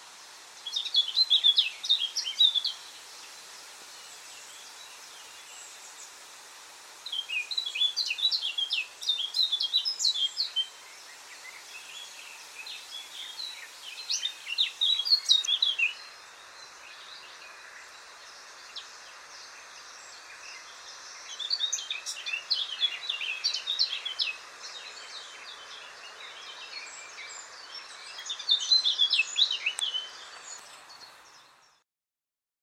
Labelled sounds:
Eurasian Blackcap (Sylvia atricapilla)
- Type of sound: song